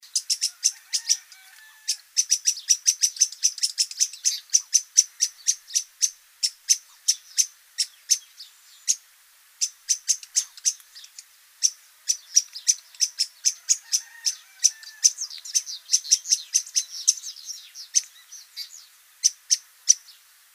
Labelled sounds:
Necklaced Spinetail (Synallaxis stictothorax)
- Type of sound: call
- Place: Chao, Peru
- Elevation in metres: 20
- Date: 2011-01-11